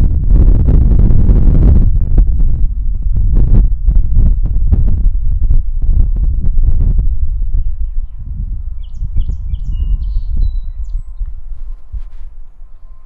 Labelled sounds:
Song Sparrow (Melospiza melodia)
- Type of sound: song